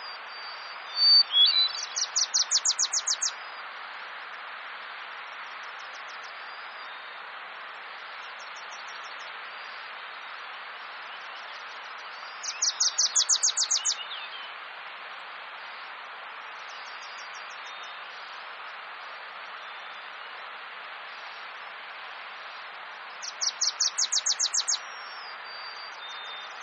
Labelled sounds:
Wilson's Warbler (Cardellina pusilla)
- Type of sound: song